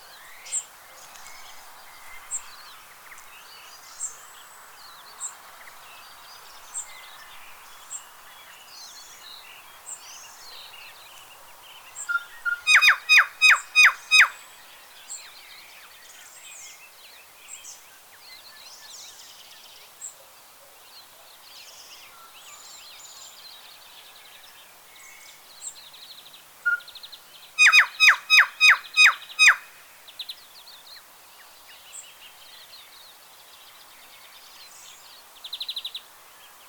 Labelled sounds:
Tui (Prosthemadera novaeseelandiae)
- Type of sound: song